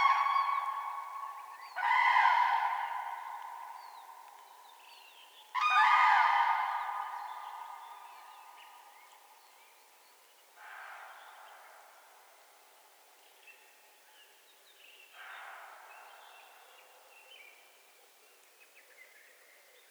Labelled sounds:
Common Crane (Grus grus)